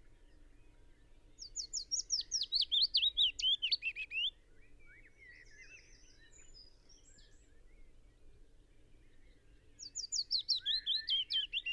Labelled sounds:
Willow Warbler (Phylloscopus trochilus)
- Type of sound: song